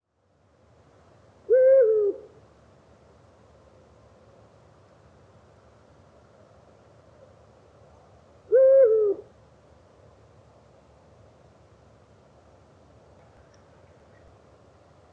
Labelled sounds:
Eurasian Eagle-Owl (Bubo bubo)
- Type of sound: female song
- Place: Umeå stad, Västerbottens län, Sweden
- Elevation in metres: 10
- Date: 2024-03-08 18:30